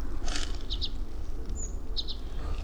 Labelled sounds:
Common Redpoll (Acanthis flammea)
- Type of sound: flight call
- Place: Arrondissement de Dieppe (near Ardouval), Seine-Maritime, Normandy, France
- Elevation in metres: 170
- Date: 2023-12-15 14:37